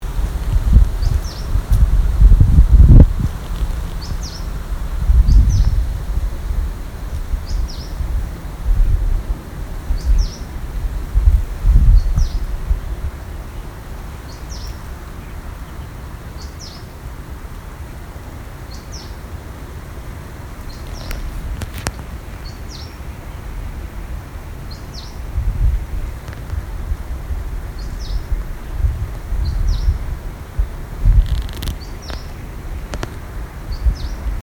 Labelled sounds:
Hartert's Leaf Warbler (Phylloscopus goodsoni)
- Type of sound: call
- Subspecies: fokiensis
- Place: Doumen Hiking Trail, Kinmen, Taiwan
- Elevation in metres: 40
- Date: 2019-12-12 07:00